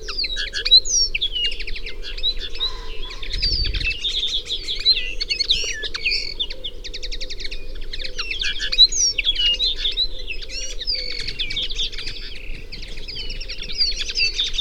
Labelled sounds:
Common Linnet (Linaria cannabina)
- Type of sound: song